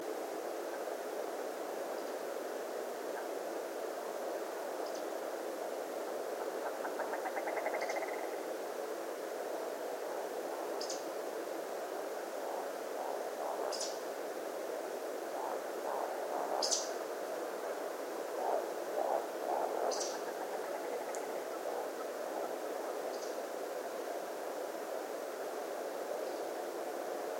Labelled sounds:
Eurasian Woodcock (Scolopax rusticola)
- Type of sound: flight call
- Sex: male
- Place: Hansmyra, Straumsbukta, Norway
- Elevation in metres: 90
- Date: 2016-04-23 23:30
- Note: Zoom H5 Telinga stereo Overnight recording, mic placed 14 meter above ground level in spruce tree